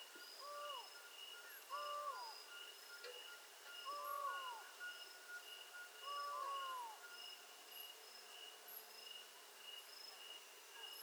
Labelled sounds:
Collared Forest Falcon (Micrastur semitorquatus)
- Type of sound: call